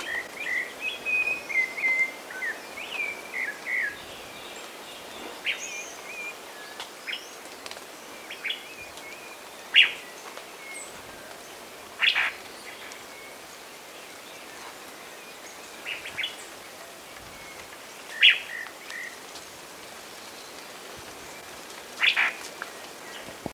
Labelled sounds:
Olivaceous Elaenia (Elaenia mesoleuca)